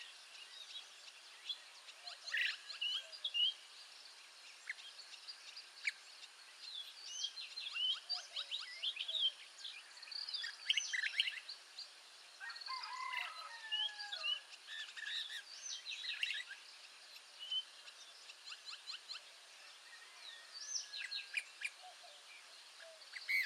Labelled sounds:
Brown-crested Flycatcher (Myiarchus tyrannulus)